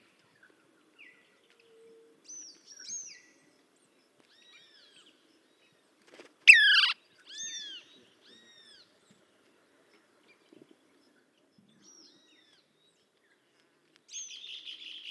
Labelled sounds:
Narrow-billed Woodcreeper (Lepidocolaptes angustirostris)
- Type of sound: call